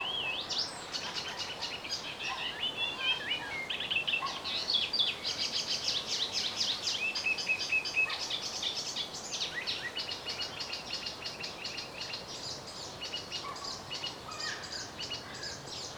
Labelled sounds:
Icterine Warbler (Hippolais icterina)
- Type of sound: song
- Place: Park Skowroni, Wrocław, Województwo dolnośląskie, Poland
- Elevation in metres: 130
- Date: 2018-05-20 19:10